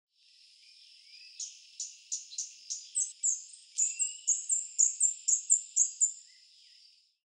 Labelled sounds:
Fire-breasted Flowerpecker (Dicaeum ignipectus)
- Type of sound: song
- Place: Telecom loop. Fraser's Hill (Bukit Fraser), Pahang, Malaysia
- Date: 2014-05-25 07:45